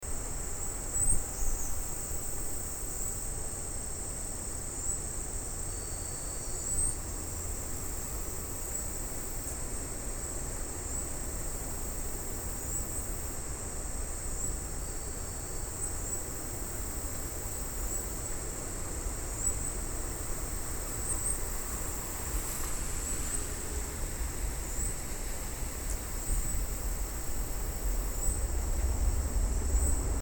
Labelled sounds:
Grey-sided Flowerpecker (Dicaeum celebicum)
- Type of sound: call
- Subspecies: celebicum
- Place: Tapakolintang, Sulawesi (near Kotamobagu/Dumoge Bone), Indonesia
- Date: 2011-08-15 08:00